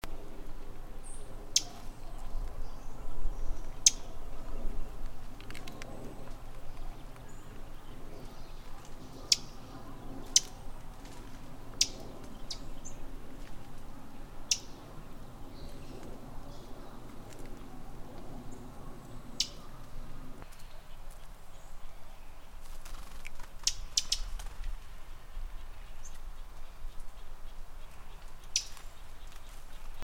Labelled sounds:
Sooty Fox Sparrow (Passerella unalaschcensis)
- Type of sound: call
- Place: Rocky Point Bird Observatory, Metchosin, Vancouver Island, BC, Canada
- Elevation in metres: 5
- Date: 2012-09-20 10:24